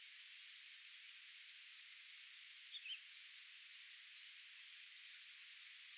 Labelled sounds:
Woodlark (Lullula arborea)
- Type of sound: nocturnal flight call
- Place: Tombeek Kerkstraat (near Overijse), Vlaams-Brabant, Vlaanderen, Belgium
- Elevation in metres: 50
- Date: 2022-03-15 22:30